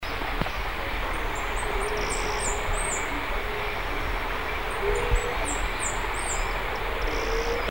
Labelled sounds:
Golden-winged Sparrow (Arremon schlegeli)
- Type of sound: song
- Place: Reserva Los Besotes_Vereda Los Besotes (Cerro Los Besotes), municipio Valledupar, Cesar, Colombia
- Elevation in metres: 470
- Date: 2001-05-23 06:30